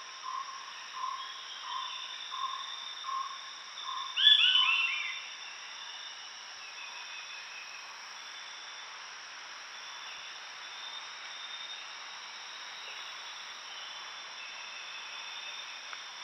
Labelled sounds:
Crimson-winged Woodpecker (Picus puniceus)
- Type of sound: song